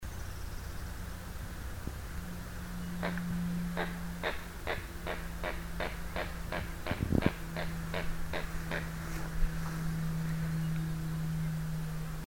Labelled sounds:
American Coot (Fulica americana)
- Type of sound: song
- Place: Lago de Tota, Boyacá, Colombia
- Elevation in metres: 3000
- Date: 2015-02-19 08:30